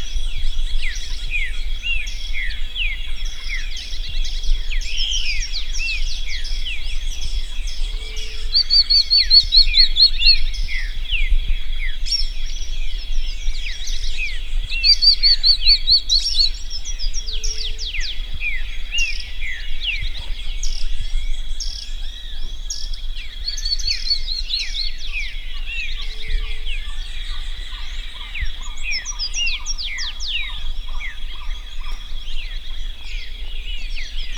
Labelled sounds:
Green-winged Saltator (Saltator similis)
- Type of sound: song